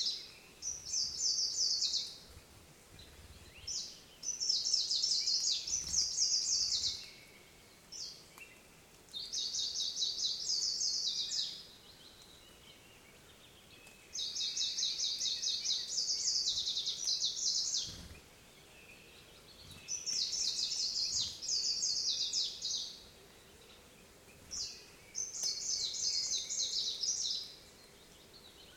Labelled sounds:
Greenish Warbler (Phylloscopus trochiloides)
- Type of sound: song